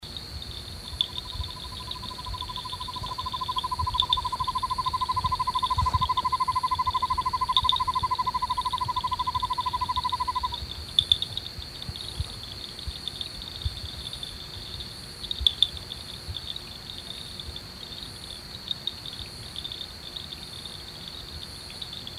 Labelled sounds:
Buff-fronted Owl (Aegolius harrisii)
- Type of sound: song
- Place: Azuay: upper Yunguilla Valley, Ecuador
- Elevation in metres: 1650
- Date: 2009-03-08
- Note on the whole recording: Extract from long recording, All male recordings 2009 same bird